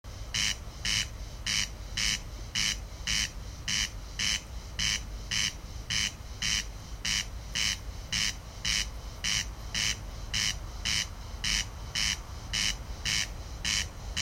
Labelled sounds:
Corn Crake (Crex crex)
- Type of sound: song
- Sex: male
- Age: adult
- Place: Bergen, Bergen, Vestland, Norway
- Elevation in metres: 40
- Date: 2019-06-24 01:30
- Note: Singing from and area with old grass.Quite close to a main road